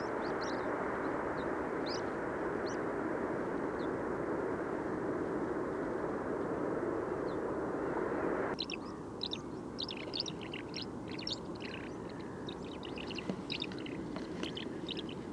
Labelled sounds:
Lapland Longspur (Calcarius lapponicus)
- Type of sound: flight call